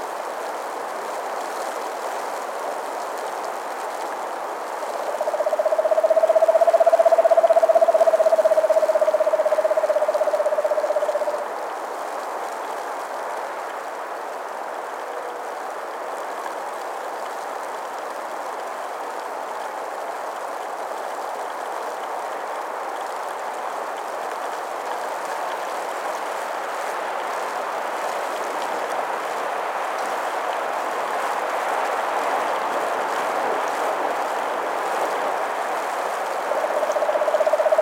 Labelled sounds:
Eastern Screech Owl (Megascops asio)
- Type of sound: call